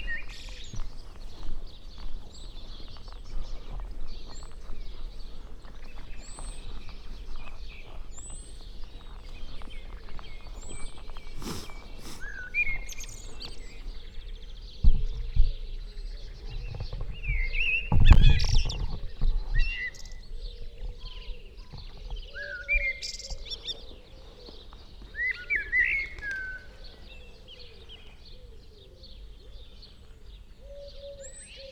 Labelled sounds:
Common Blackbird (Turdus merula)
- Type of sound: song